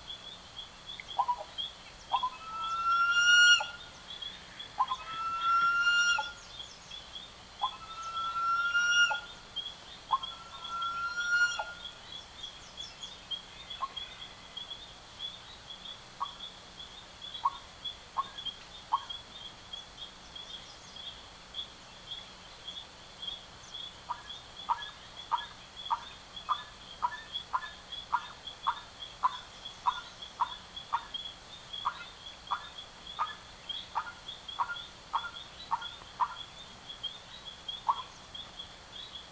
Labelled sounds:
Cauca Guan (Penelope perspicax)